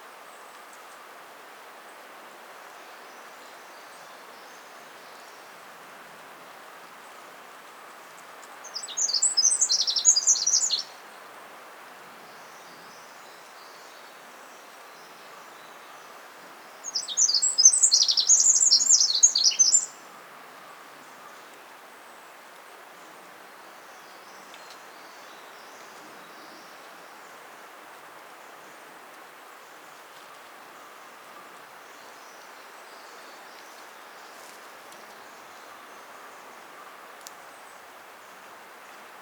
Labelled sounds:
Pacific Wren (Troglodytes pacificus)
- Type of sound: song